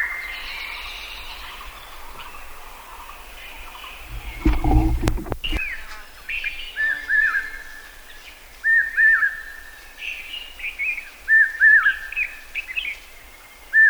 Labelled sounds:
Large Hawk-Cuckoo (Hierococcyx sparverioides)
- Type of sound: song